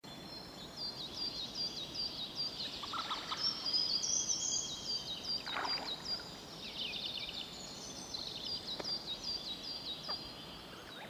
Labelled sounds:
Tufted Duck (Aythya fuligula)
- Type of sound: song
- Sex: male
- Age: adult
- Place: Berlin, Spandau Forest, Germany
- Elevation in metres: 30
- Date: 2022-03-15 19:39
- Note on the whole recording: A group of four pairs + one female on a small forest lake. Collective courtship. Pairs seem to be already fixed